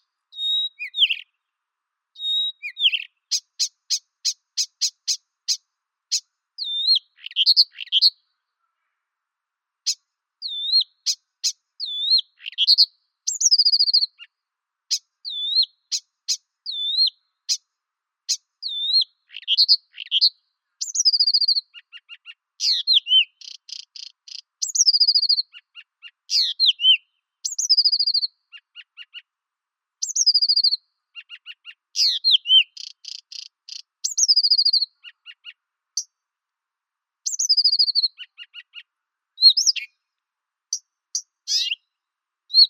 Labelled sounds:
Blyth's Reed Warbler (Acrocephalus dumetorum)
- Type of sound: song